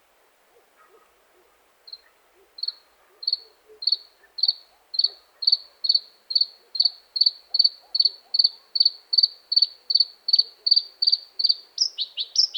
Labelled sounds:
Bluethroat (Luscinia svecica)
- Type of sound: song